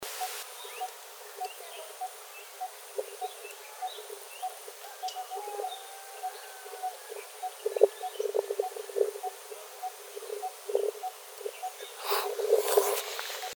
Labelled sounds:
Coppersmith Barbet (Psilopogon haemacephalus)
- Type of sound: call
- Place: Terra Rosa, Chorao Island, North Goa, Goa, India
- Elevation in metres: 20
- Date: 2017-12-08 11:00
- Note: The periodic call heard in the recording. Editing: Some amplification. Equipment: Olympus WS-822 digital recorder with Audio-technica ATR 6550 shotgun